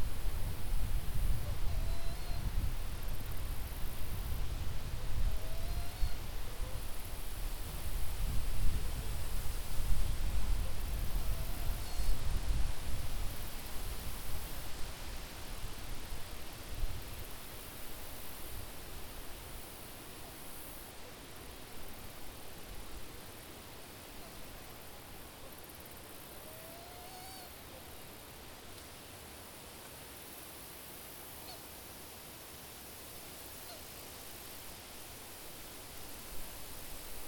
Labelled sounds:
Common Gallinule (Gallinula galeata)